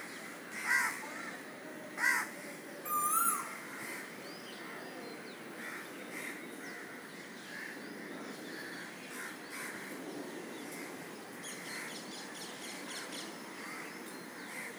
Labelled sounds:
Asian Koel (Eudynamys scolopaceus)